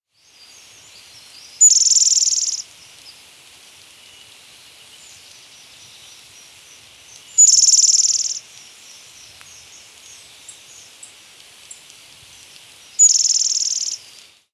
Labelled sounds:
White-sided Flowerpiercer (Diglossa albilatera)
- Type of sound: song
- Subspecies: albilatera
- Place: El Morro - Aricagua road, Merida, Venezuela
- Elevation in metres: 1000
- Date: 2000-07-31 09:00
- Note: ID certainty 100%. (Archiv. tape 114 side B track 1 seq. A)